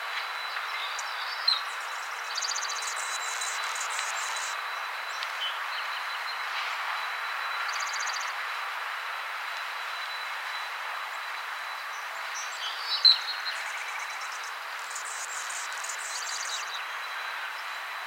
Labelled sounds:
Anna's Hummingbird (Calypte anna)